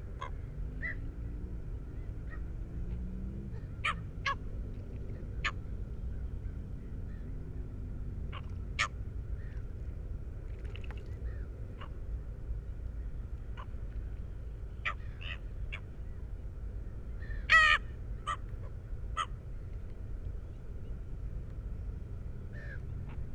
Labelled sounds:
Slender-billed Gull (Chroicocephalus genei)
- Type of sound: call